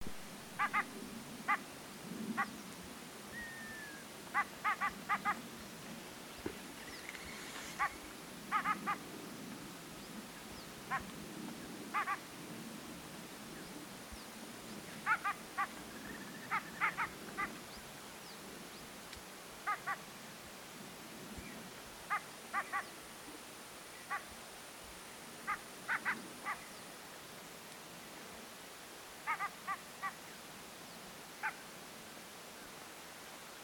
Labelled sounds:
Campina Thrush (Turdus arthuri)
- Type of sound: call
- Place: Sistemas de Trilhas do PPBio, Parque Nacional do Viruá, Caracaraí, Roraima, Brazil
- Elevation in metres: 80
- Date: 2018-03-08 06:00